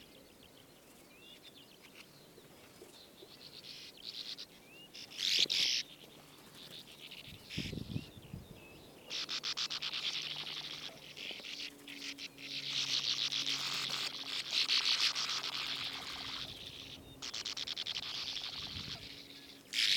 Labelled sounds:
Sand Martin (Riparia riparia)
- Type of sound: call, flight call
- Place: Gmina Rydzyna (near Rydzyna), leszczyński, Greater Poland Voivodeship, Poland
- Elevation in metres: 90
- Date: 2022-05-29 08:50
- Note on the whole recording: Small sandpit among farmland and meadows. 54 occupied burrows. Left recorder close to the colony. No observer nerby during recording. Recorder Zoom H5 + Sennheiser MKE 600. No edit